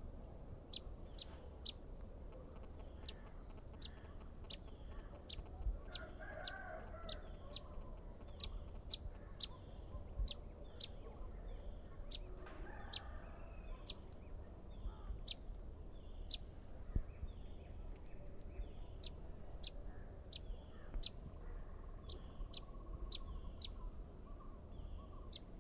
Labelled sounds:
Tickell's Leaf Warbler (Phylloscopus affinis)
- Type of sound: call